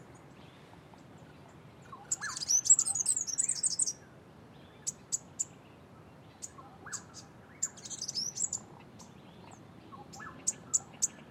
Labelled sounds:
Southern Double-collared Sunbird (Cinnyris chalybeus)
- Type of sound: call, song
- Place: Port Alfred, Western District, Eastern Cape, South Africa
- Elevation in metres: 100
- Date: 2019-03-30 08:00
- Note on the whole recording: Two birds calling together in the beginning, making contact calls and then from about halfway through the soundclip, they one birds does the sizzling, warble-like song repeatedly. Recorded from valley bushveld in the early morning in autumn